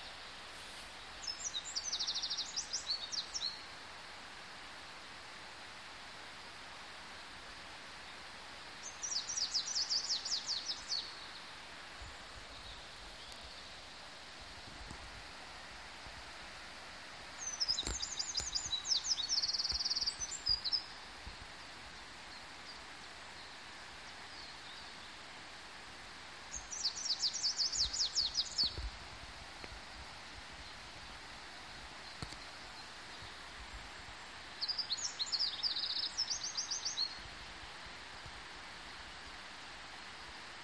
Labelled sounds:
Greenish Warbler (Phylloscopus trochiloides)
- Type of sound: song